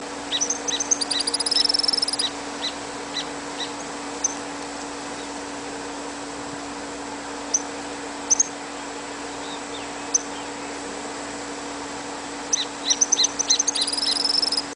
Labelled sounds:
Cattle Tyrant (Machetornis rixosa)
- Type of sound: call, song
- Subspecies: rixosa
- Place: Marambaia, Rio Grande, Rio Grande do Sul, Brazil
- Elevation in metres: 2
- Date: 2009-04-18